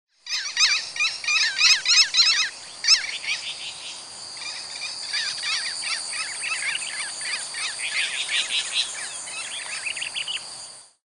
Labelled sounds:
Black-headed Lapwing (Vanellus tectus)
- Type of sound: call
- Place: Tujering, Gambia
- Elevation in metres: 20
- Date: 2018-06-28 16:30
- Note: Calls in flight of two birds